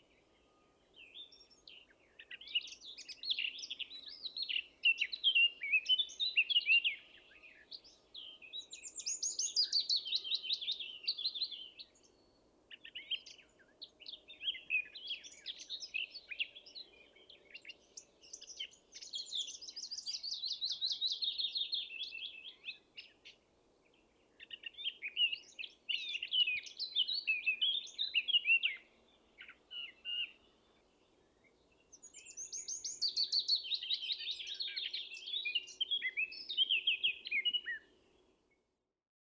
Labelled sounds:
Eurasian Blackcap (Sylvia atricapilla)
- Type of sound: song